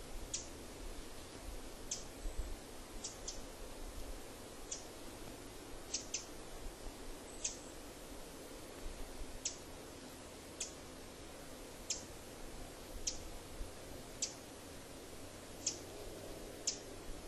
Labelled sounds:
Pacific Wren (Troglodytes pacificus)
- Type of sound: call